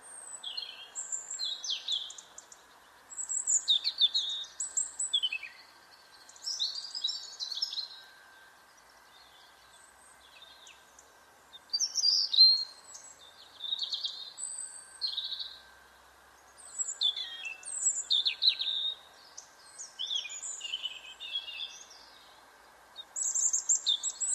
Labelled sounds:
European Robin (Erithacus rubecula)